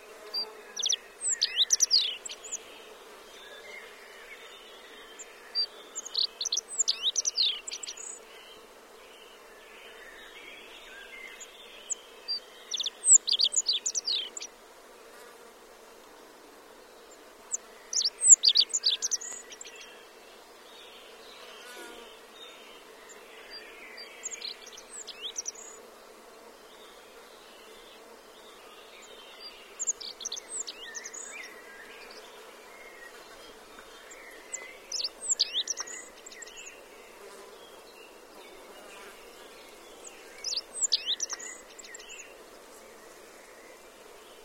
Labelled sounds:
Rock Bunting (Emberiza cia)
- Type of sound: song